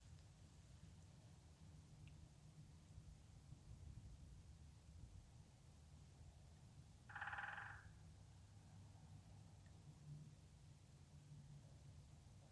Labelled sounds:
Great Spotted Woodpecker (Dendrocopos major)
- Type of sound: drumming
- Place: Vallentuna Municipality, Stockholms län, Sweden
- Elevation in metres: 30
- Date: 2022-01-18 13:30